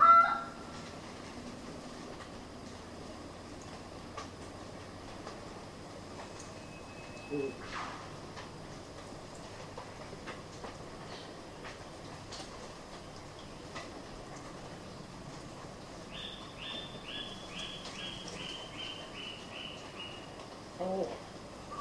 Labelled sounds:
Orange-footed Scrubfowl (Megapodius reinwardt)
- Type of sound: call